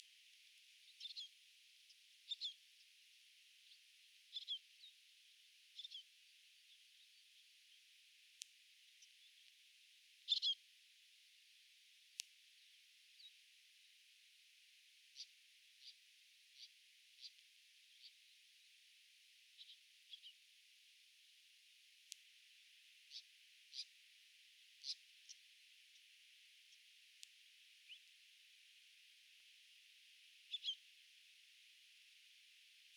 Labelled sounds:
Damara Tern (Sternula balaenarum)
- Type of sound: alarm call, call, flight call
- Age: adult
- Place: Cape Agulhas Municipality (near Struis Bay), Overberg District Municipality, Western Cape, South Africa
- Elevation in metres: 0
- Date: 2022-12-03 06:46